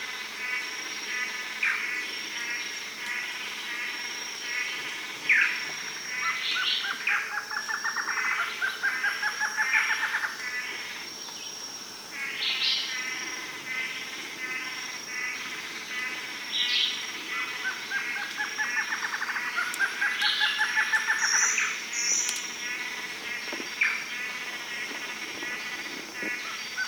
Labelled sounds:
Blue-backed Manakin (Chiroxiphia pareola)
- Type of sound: vocalizations while displaying